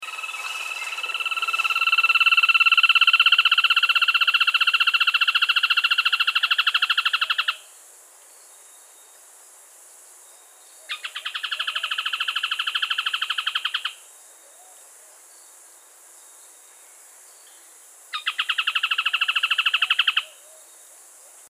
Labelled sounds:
Bolivian Tapaculo (Scytalopus bolivianus)
- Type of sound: song
- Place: Abra Maruncunca, Puno, Peru
- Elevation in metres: 2050
- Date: 2009-11-08 09:50
- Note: first half second or so cut off